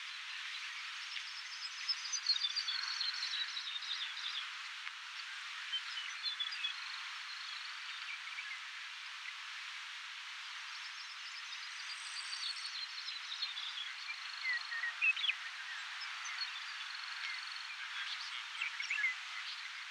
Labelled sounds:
Sprague's Pipit (Anthus spragueii)
- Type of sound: call, song
- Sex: male
- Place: Meadow Springs Ranch near Carr, Weld County, Colorado, United States
- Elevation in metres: 1800
- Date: 2019-07-26 06:00
- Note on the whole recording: Filtered to reduce traffic noise. This was short-grass prairie with a large section of wet meadow that has supported a satellite colony of Baird's Sparrows in recent years. Eastern Meadowlark is rare in Colorado. This the first instance that I know of for Sprague's Pipit singing during the breeding season in Colorado. It was discovered by Andy Bankert three days earlier